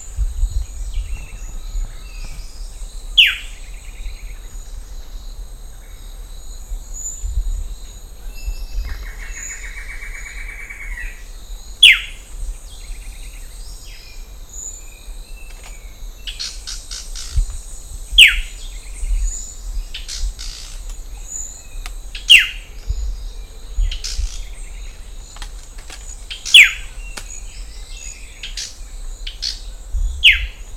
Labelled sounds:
Riverside Wren (Cantorchilus semibadius)
- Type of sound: song